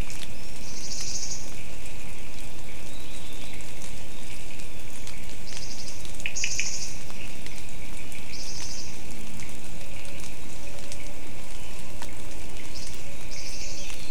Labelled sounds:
Black-and-orange Flycatcher (Ficedula nigrorufa)
- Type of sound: call